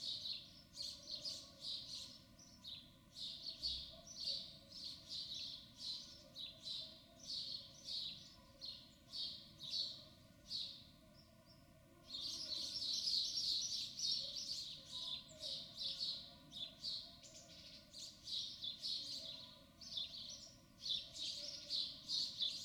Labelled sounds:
House Sparrow (Passer domesticus)